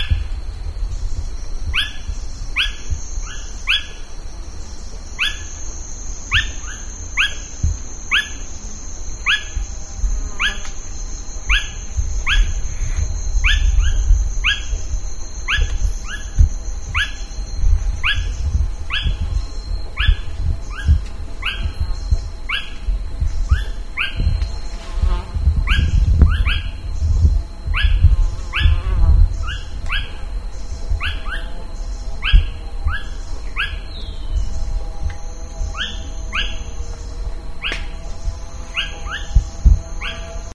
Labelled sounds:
Blackish Tapaculo (Scytalopus latrans)
- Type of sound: song